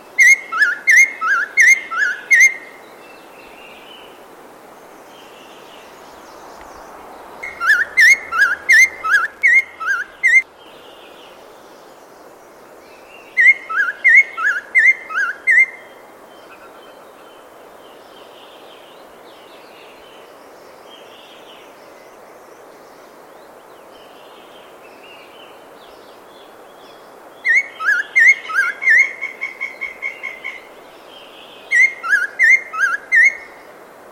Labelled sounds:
Giant Laughingthrush (Ianthocincla maxima)